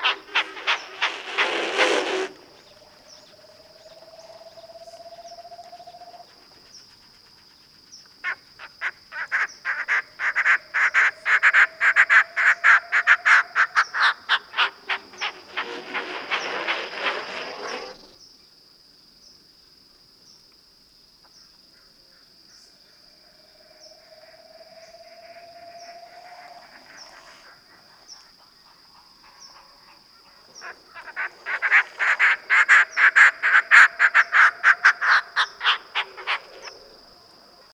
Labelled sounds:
Imperial Snipe (Gallinago imperialis)
- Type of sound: roding